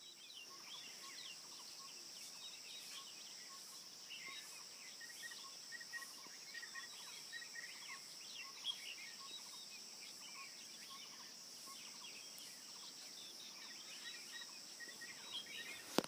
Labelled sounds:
Collared Owlet (Taenioptynx brodiei)
- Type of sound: call
- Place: Shangu-Matamuhuri Wildlife Sanctuary, Bandarban District, Chittagong Division, Bangladesh
- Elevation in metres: 50
- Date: 2014-02-25 15:30
- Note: First recorded call from Bangladesh